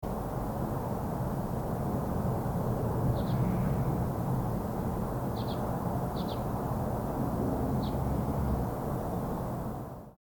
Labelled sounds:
Common Redpoll (Acanthis flammea)
- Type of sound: nocturnal flight call
- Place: Pihlajamäki, Helsinki, Uusimaa, Finland
- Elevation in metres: 40
- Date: 2020-10-30 00:17